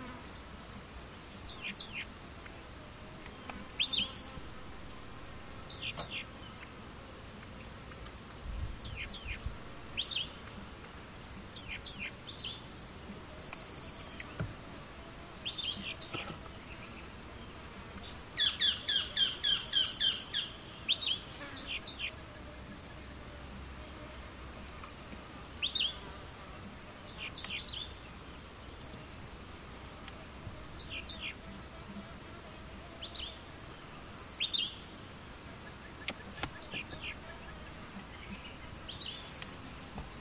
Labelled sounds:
Black Cuckooshrike (Campephaga flava)
- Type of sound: call